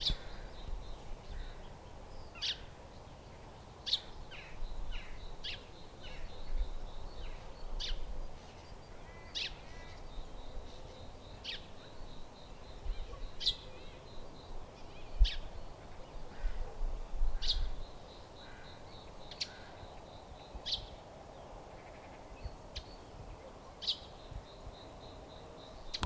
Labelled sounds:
Eurasian Tree Sparrow (Passer montanus)
- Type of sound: call
- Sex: male
- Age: adult
- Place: Donske, Ukraine
- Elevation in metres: 280
- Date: 2021-03-14 08:30